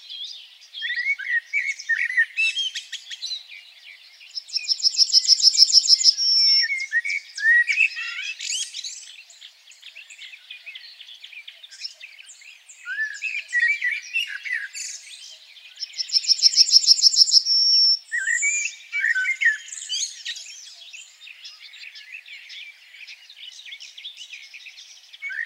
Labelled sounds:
Yellowhammer (Emberiza citrinella)
- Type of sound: song